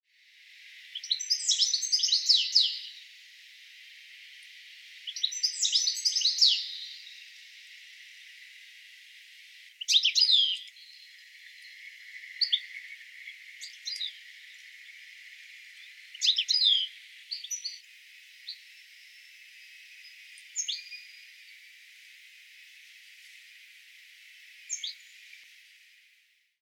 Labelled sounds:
European Goldfinch (Carduelis carduelis)
- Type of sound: call, song
- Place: Zuidoost Singelsgracht e.o., Den Haag, ZH, Netherlands
- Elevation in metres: 0
- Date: 2015-07-20 13:45
- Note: Recording distance c 15m